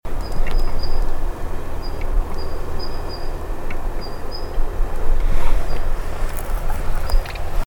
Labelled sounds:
Golden Bush Robin (Tarsiger chrysaeus)
- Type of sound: call
- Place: Sela Pass, Arunachal Pradesh, India
- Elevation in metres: 3900
- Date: 2012-04-19 14:30
- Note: very quiet calls given by concealed male. Low scrub not far below the top of the pass